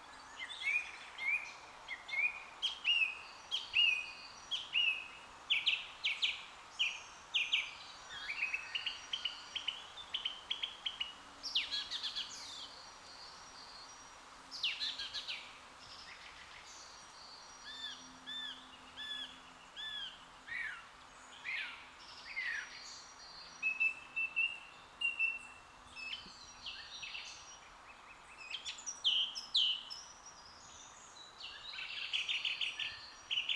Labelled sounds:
Song Thrush (Turdus philomelos)
- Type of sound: song